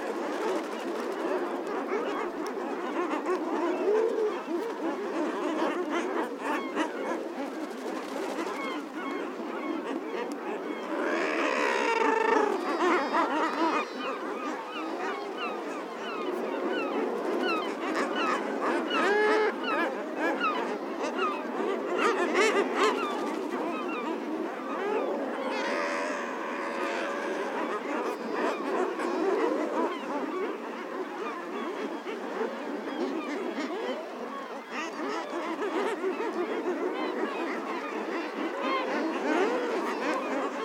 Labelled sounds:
Common Murre (Uria aalge)
- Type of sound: call